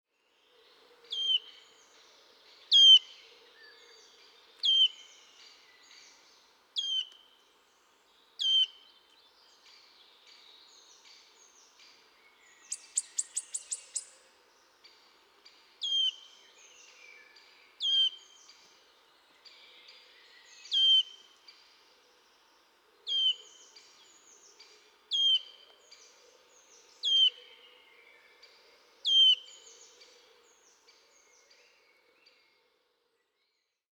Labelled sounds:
Wood Warbler (Phylloscopus sibilatrix)
- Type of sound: alarm call
- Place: Källedalen, Fröstorp, Tibro, Västergötland, Sweden
- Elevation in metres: 140
- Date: 2015-05-01 09:55